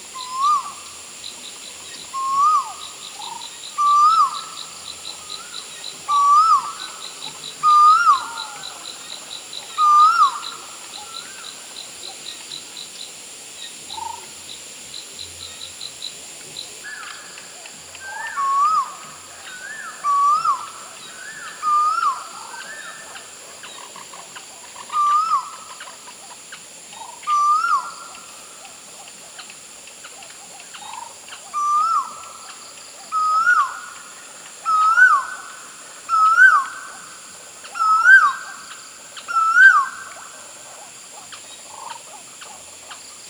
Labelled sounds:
Asian Koel (Eudynamys scolopaceus)
- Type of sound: song